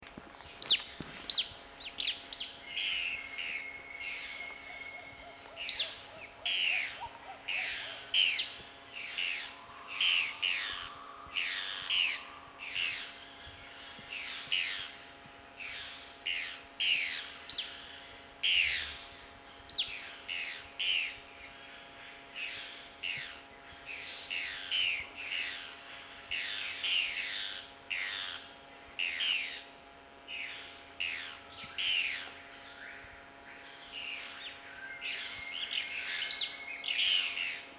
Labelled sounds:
Dusky-throated Antshrike (Thamnomanes ardesiacus)
- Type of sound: call, song
- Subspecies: obidensis
- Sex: male
- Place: Amajari, State of Roraima, Brazil
- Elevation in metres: 130
- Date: 2019-03-31 07:30